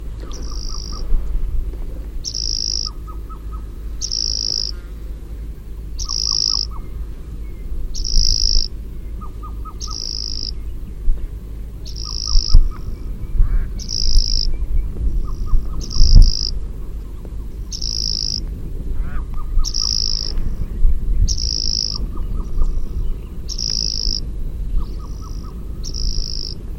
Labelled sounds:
Madagascar Lark (Eremopterix hova)
- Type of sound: song
- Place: Hotel Jardin du Roi, Isalo NP, Toliara Prov., Madagascar
- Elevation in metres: 800
- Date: 2017-11-29 07:00